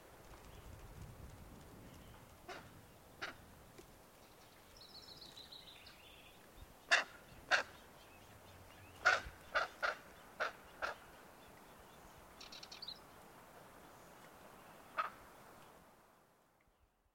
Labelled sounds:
Ashy-headed Goose (Chloephaga poliocephala)
- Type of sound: flight call
- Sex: female
- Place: Lago Epuyen, Epuyen, Chubut, Argentina
- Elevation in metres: 320
- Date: 2017-11-05 11:00